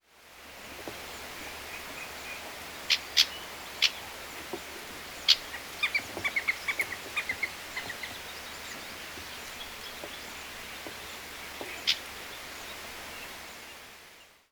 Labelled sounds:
Eurasian Reed Warbler (Acrocephalus scirpaceus)
- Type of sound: call
- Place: Marjal dels Moros (Sagunt), Valencia, Comunidad Valenciana, Spain
- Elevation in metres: 0
- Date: 2020-06-26 12:52
- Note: Entorno compuesto por laguna con vegetación palustre y Tamarix. El ave se alimentaba en los Tamarix